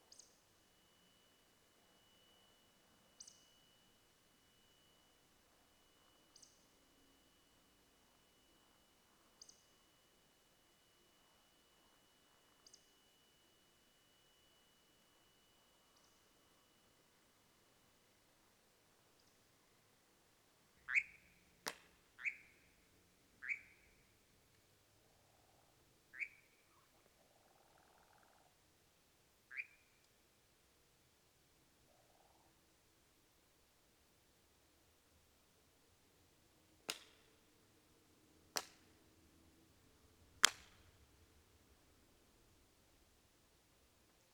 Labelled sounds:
European Nightjar (Caprimulgus europaeus)